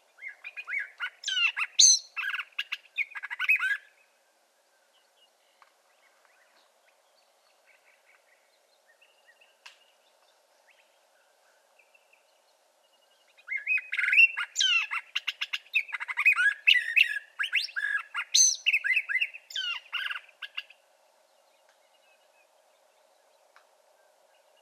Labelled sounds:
Curve-billed Thrasher (Toxostoma curvirostre)
- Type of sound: dawn song